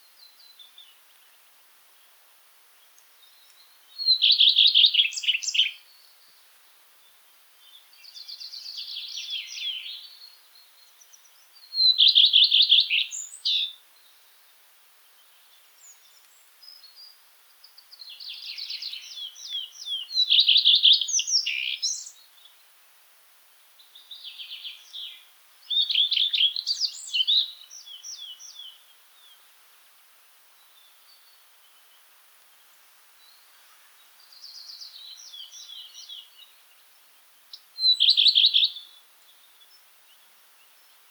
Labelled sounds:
Common Redstart (Phoenicurus phoenicurus)
- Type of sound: song